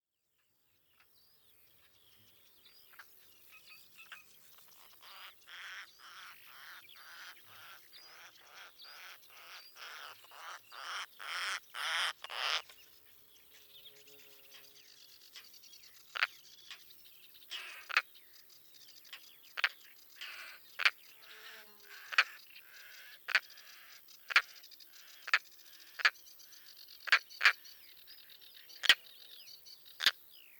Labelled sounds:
European Roller (Coracias garrulus)
- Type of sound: call
- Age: adult
- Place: Karcag, Karcag District, Jász-Nagykun-Szolnok, Hungary
- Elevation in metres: 80
- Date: 2021-07-03 9:10